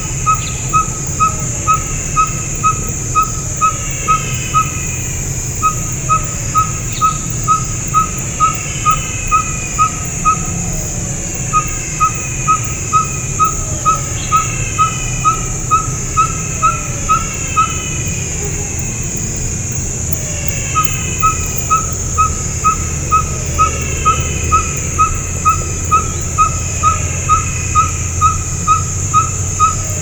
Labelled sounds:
Ferruginous Pygmy Owl (Glaucidium brasilianum)
- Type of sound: song